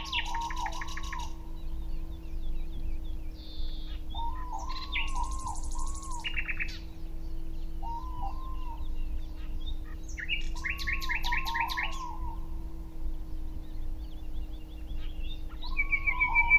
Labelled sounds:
Common Nightingale (Luscinia megarhynchos)
- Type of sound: song